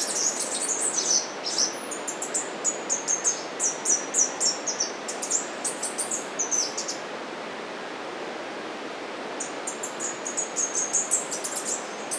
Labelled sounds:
Three-striped Warbler (Basileuterus tristriatus)